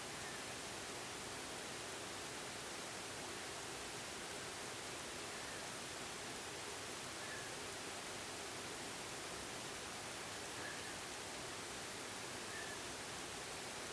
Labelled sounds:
Eurasian Coot (Fulica atra)
- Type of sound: nocturnal flight call